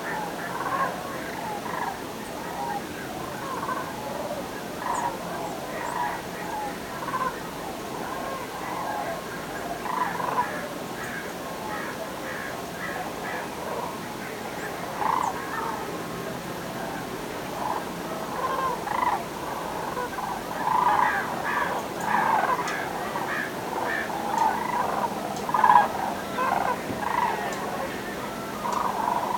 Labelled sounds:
Sandhill Crane (Antigone canadensis)
- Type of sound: call